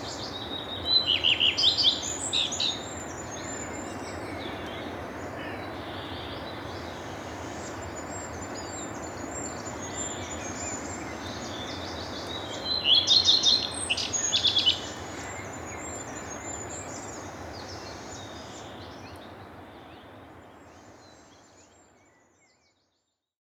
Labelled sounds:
Common Redstart (Phoenicurus phoenicurus)
- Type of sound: song